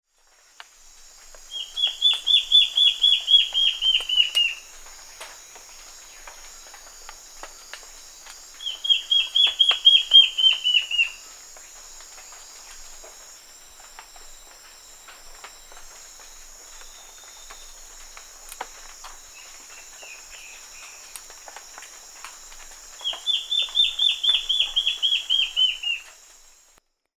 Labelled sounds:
Black-faced Antbird (Myrmoborus myotherinus)
- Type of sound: canto
- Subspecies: proximus
- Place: Linha C-30, Brazil
- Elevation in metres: 100
- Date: 2018-08-05 18:25